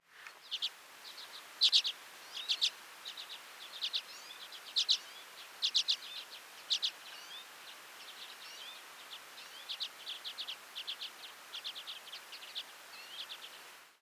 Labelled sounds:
Common Redpoll (Acanthis flammea)
- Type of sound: flight call
- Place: Sääre, Saaremaa Parish, Saare County, Estonia
- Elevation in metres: 0
- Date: 2022-10-27 09:00